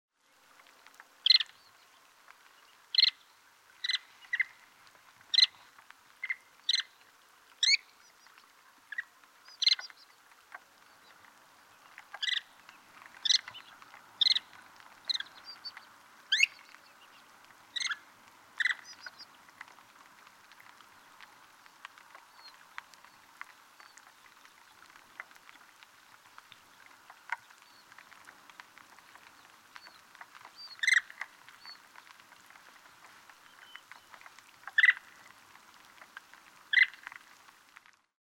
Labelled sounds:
Lesser Sand Plover (Charadrius mongolus)
- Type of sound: call
- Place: Chuma'er river plains, Qinghai, China
- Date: 2019-07-16 11:30